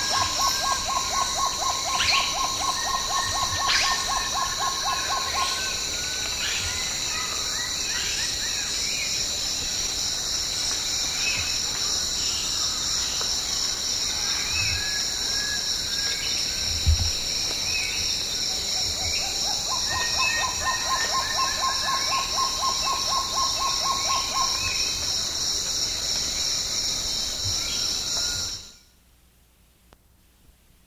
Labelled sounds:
Black-tailed Trogon (Trogon melanurus)